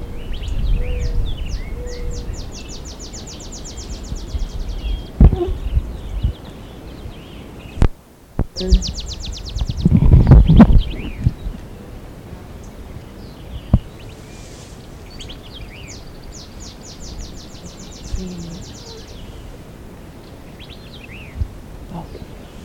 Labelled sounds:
White-eyed Vireo (Vireo griseus)
- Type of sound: song